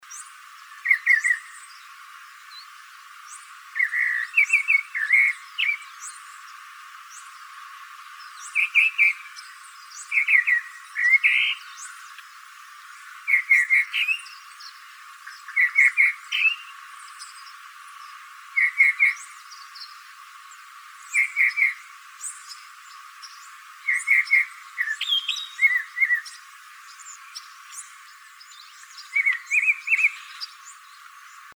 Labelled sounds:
Tropical Mockingbird (Mimus gilvus)
- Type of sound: song
- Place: Finca San Jorge, Morelia/Caquetá, Colombia
- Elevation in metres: 240
- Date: 2020-08-17 11:30